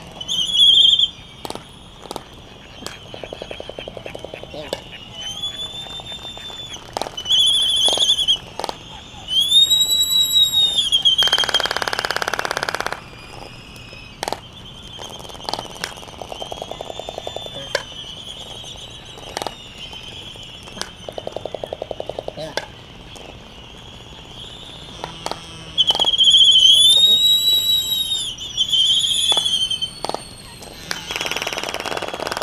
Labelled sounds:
Laysan Albatross (Phoebastria immutabilis)